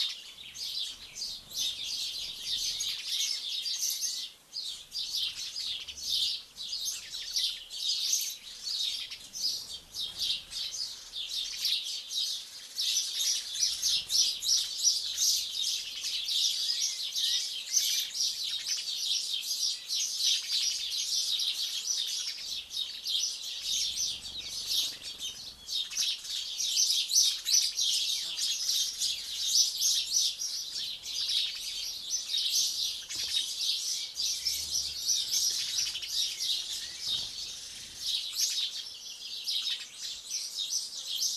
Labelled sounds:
House Sparrow (Passer domesticus)